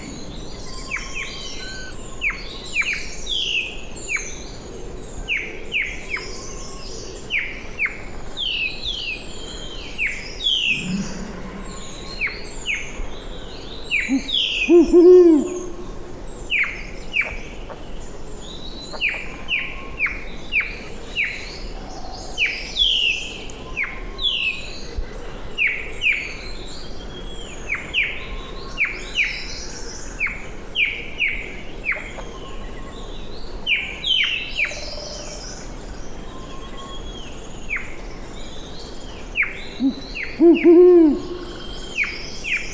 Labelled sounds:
Brown Wood Owl (Strix leptogrammica)
- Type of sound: call